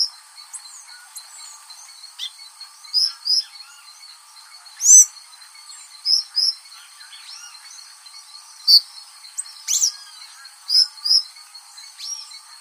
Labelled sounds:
Violaceous Euphonia (Euphonia violacea)
- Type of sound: call